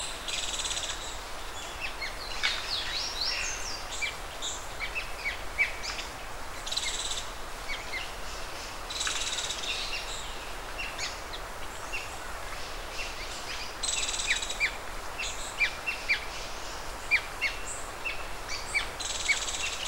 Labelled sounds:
Ferruginous Antbird (Drymophila ferruginea)
- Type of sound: call
- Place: Itatiaia National Park, Rio de Janeiro, Brazil
- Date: 2004-07-30 08:00
- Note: ID certainty 80%. (Archiv. tape 327 side B track 23 seq. A)